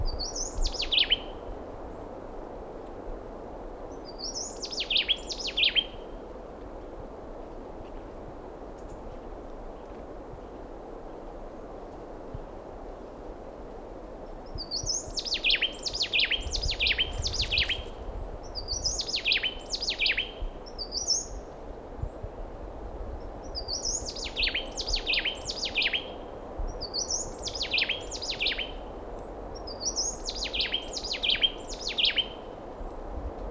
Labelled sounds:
Cabanis's Wren (Cantorchilus modestus)
- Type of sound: song
- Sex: female, male
- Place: Cayo; Mountain Pine Ridge Forest Reserve, Cooma Cairn Road, Belize
- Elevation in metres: 535
- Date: 2016-05-11 10:30
- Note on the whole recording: Duet. Sparse, open pine forest with dense understory. Same pair as XC319019, XC319020, XC319023, XC319025, XC319026. Field Number: BZ2016 JRS 051